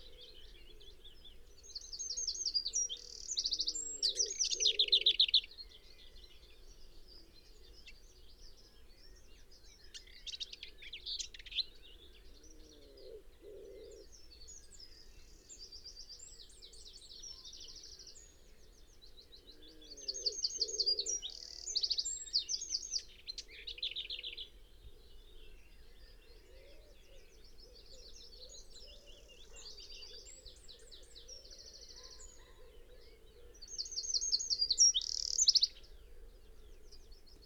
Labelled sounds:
Lesser Whitethroat (Curruca curruca)
- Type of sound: song